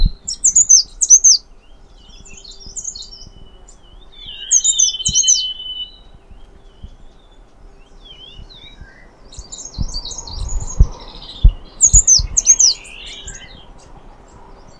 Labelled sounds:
Ashy-throated Warbler (Phylloscopus maculipennis)
- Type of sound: call, song
- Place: Ang Ka Summit Trail, Doi Inthanon National Park, Thailand
- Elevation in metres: 2600
- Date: 2022-02-27 08:00